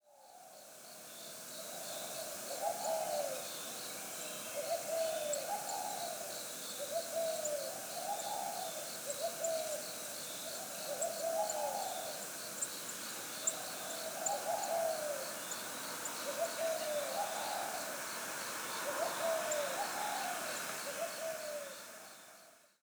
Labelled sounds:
Yellow-browed Bunting (Emberiza chrysophrys)
- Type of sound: call, flight call
- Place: Tianlin Community, Shanghai, China
- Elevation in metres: 10
- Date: 2022-11-09 05:59